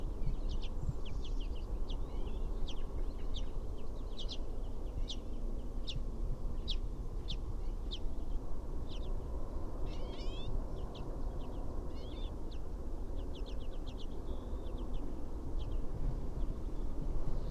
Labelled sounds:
Lesser Redpoll (Acanthis cabaret)
- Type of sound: flight call
- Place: Longford, Longford, County Longford, Ireland
- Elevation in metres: 50
- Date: 2021-11-23 11:00